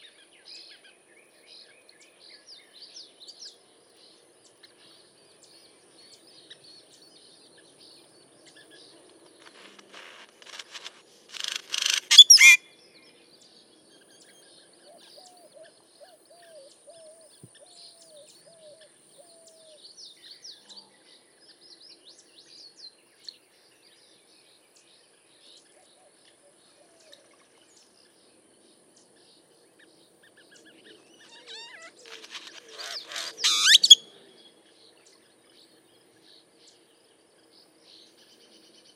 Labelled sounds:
Great-tailed Grackle (Quiscalus mexicanus)